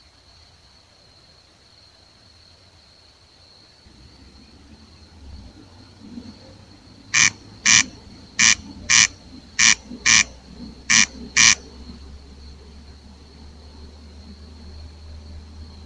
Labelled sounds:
Corn Crake (Crex crex)
- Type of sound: song